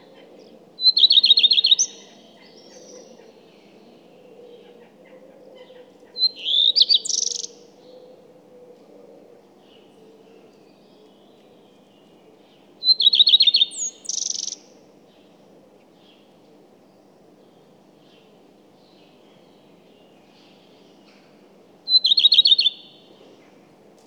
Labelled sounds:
Common Redstart (Phoenicurus phoenicurus)